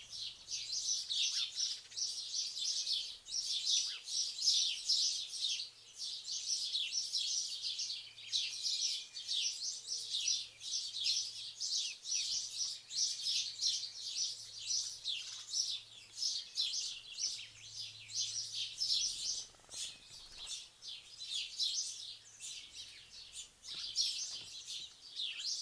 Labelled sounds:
House Sparrow (Passer domesticus)